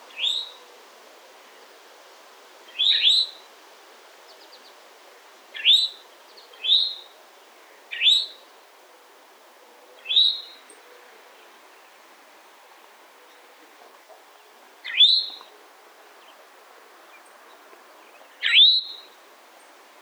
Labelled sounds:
Eastern Towhee (Pipilo erythrophthalmus)
- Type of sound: call